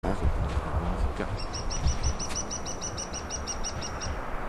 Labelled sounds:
Lesser Spotted Woodpecker (Dryobates minor)
- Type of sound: song
- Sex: male
- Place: rivera del huéznar, sierra norte, sevilla, andalucía, Spain
- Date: 2015-01-16